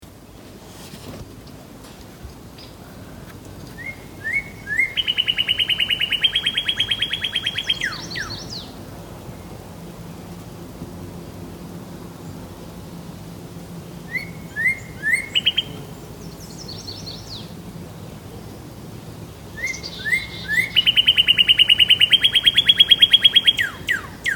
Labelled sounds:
Northern Cardinal (Cardinalis cardinalis)
- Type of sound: song
- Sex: male
- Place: Huntington, Hampshire County, Massachusetts, United States
- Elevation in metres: 110
- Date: 2020-05-20 18:00
- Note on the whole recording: Audio taken from iPhone video. Rural neighborhood, Cardinal has stayed relatively high up, but was observed singing. Have heard this same Cardinal over the past few days. The song has an unusual component to it (the 2-pitch warble that precedes or follows the more common song) and I have not been able to find recordings of anything quite like this